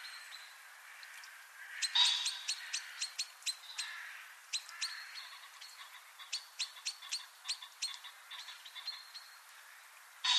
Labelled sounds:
Water Rail (Rallus aquaticus)
- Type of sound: call